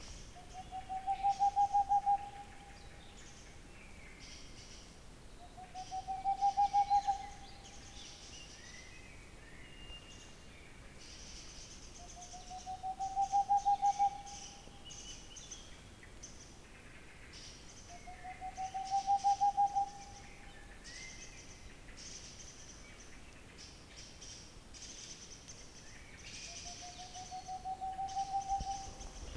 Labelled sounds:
Boreal Owl (Aegolius funereus)
- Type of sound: song
- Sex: male
- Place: Stolowe Mts. National Park, near Kudowa-Zdroj, Poland
- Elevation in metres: 700
- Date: 2017-05-07 19:00